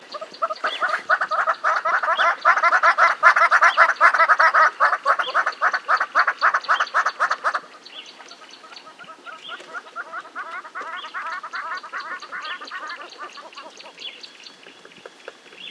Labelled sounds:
Tanzanian Red-billed Hornbill (Tockus ruahae)
- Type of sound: song
- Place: Ruaha National Park, Iringa, Tanzania
- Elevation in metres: 1000
- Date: 2018-12-31 08:30